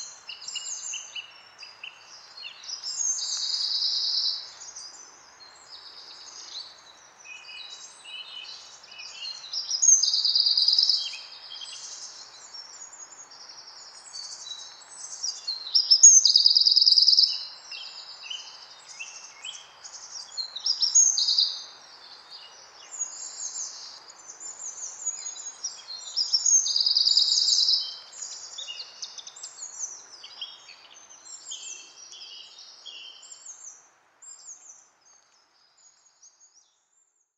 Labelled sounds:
Eurasian Wren (Troglodytes troglodytes)
- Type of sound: song